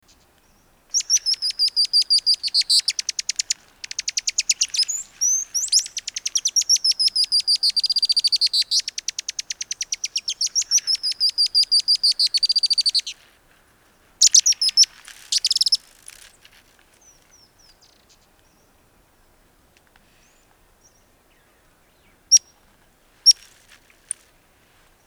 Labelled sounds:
Wedge-tailed Hillstar (Oreotrochilus adela)
- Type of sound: song
- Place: Middle Cerro Tunari, Cochabamba dept., Bolivia
- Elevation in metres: 3400
- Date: 2013-08-21 07:35
- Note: natural vocalization; calls from a pair of male birds chasing each other over a brush and rocky arid slope